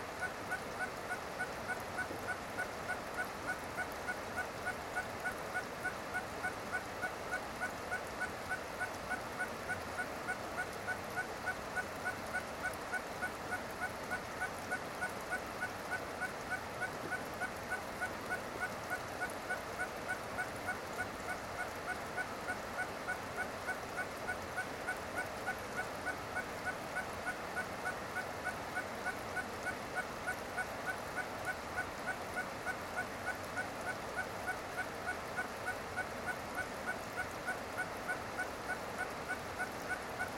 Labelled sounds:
Large-footed Tapaculo (Scytalopus macropus)
- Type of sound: song